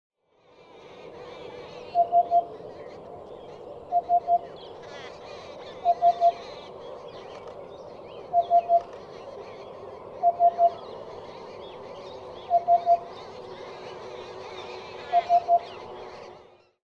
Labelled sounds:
Eurasian Hoopoe (Upupa epops)
- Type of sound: song
- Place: Sultanpur Bird Sanctuary, India
- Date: 2019-04-05 08:00